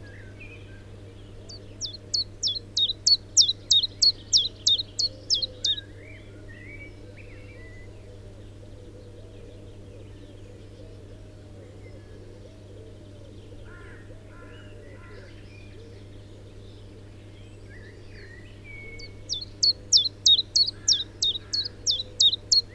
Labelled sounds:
Common Chiffchaff (Phylloscopus collybita)
- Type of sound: song